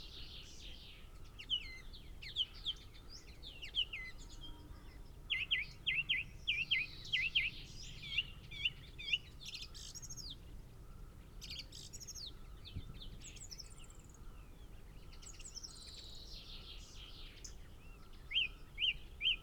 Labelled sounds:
Song Thrush (Turdus philomelos)
- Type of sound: song